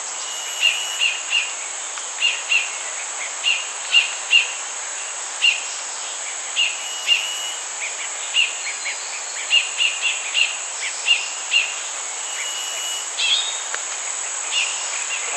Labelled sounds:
Cinereous Bulbul (Hemixos cinereus)
- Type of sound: song
- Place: Dairy Farm Nature Park, Singapore
- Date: 2021-11-25 08:52
- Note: Same flock as my recording 4 minutes apart. Multiple birds present